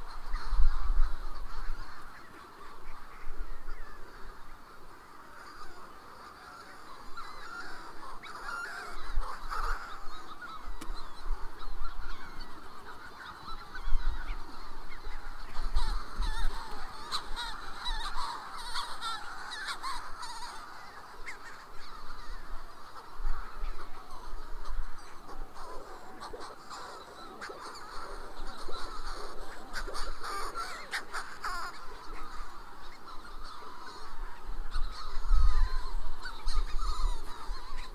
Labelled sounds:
Manx Shearwater (Puffinus puffinus)